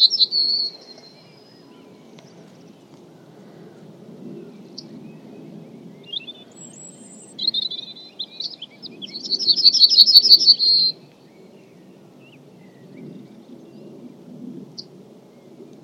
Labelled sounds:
Yellowhammer (Emberiza citrinella)